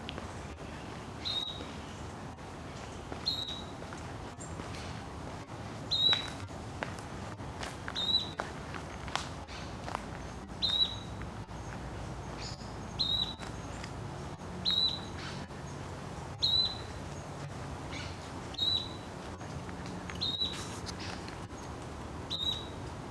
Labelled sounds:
Yellow-bellied Flycatcher (Empidonax flaviventris)
- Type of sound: song